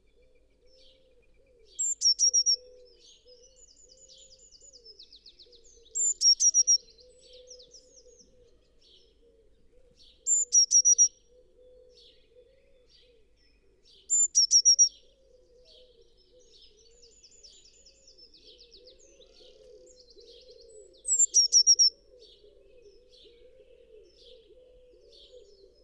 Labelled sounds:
Eurasian Blue Tit (Cyanistes caeruleus)
- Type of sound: song